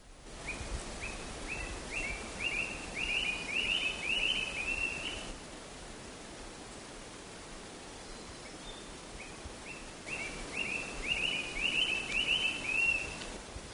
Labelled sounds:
Bright-rumped Attila (Attila spadiceus)
- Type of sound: song
- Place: Reserva El Jaguar, Jinotega, Nicaragua
- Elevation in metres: 1300
- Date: 2014-04-01 09:00